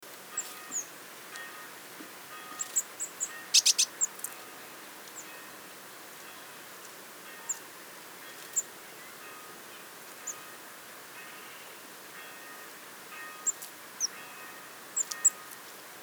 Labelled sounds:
Eurasian Blue Tit (Cyanistes caeruleus)
- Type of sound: call, flight call
- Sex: female, male
- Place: Warszawa (near Warsaw), Warszawa, Masovian Voivodeship, Poland
- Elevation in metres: 80
- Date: 2013-10-23 17:03
- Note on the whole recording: Frontground - male, in the background female, on the end in the flight: 1:11.292